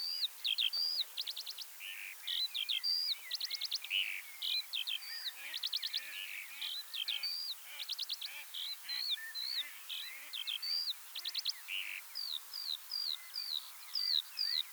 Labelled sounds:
Eurasian Skylark (Alauda arvensis)
- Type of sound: song